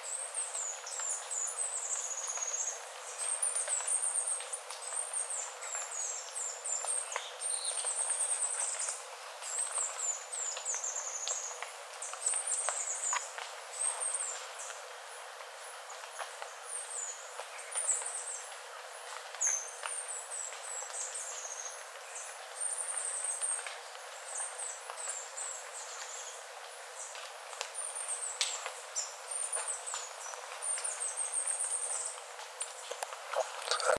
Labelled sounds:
Handsome Flycatcher (Nephelomyias pulcher)
- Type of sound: call